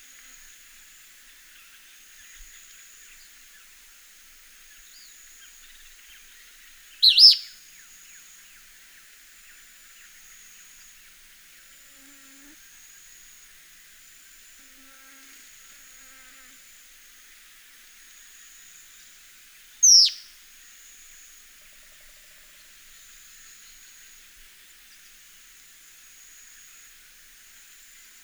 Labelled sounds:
Greenish Elaenia (Myiopagis viridicata)
- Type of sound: canto